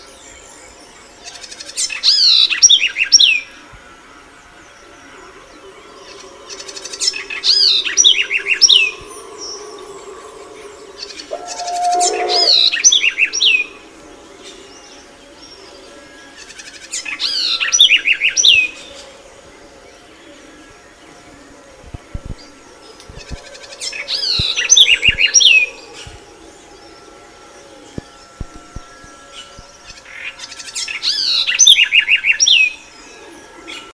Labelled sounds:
House Wren (Troglodytes aedon)
- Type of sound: song